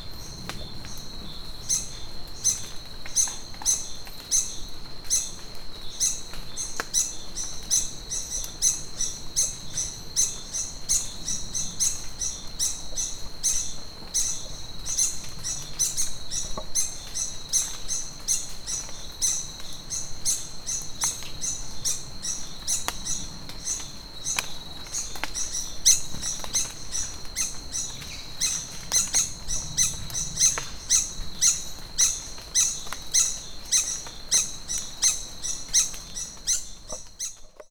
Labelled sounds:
Green Hermit (Phaethornis guy)